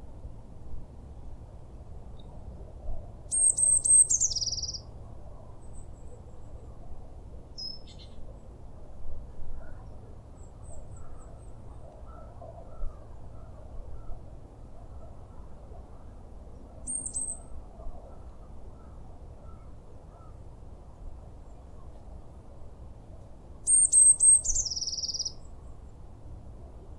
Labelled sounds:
Eurasian Blue Tit (Cyanistes caeruleus)
- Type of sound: song